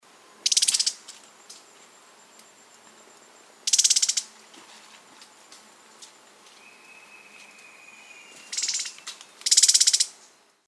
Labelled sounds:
White-bibbed Antbird (Myrmoderus loricatus)
- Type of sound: call
- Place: Road to Remanso, Lençóis, Chapada Diamantina, BA, Brazil
- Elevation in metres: 400
- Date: 2001-11-22 06:27